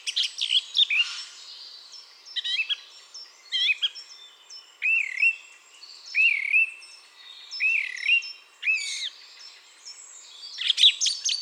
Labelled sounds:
Song Thrush (Turdus philomelos)
- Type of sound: song